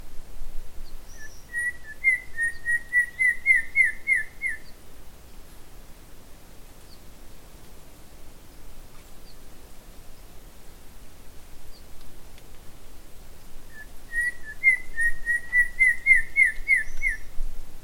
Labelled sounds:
White-browed Antpitta (Hylopezus ochroleucus)
- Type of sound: song
- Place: Poções, Bahia, Brazil
- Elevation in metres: 1000
- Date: 2018-09-15 10:20